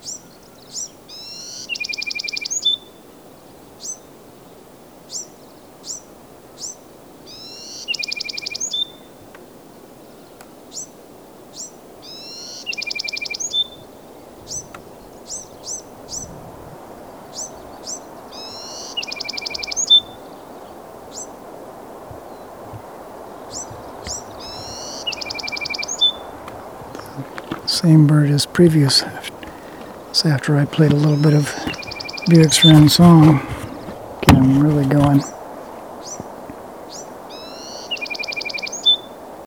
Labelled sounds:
Bewick's Wren (Thryomanes bewickii)
- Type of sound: song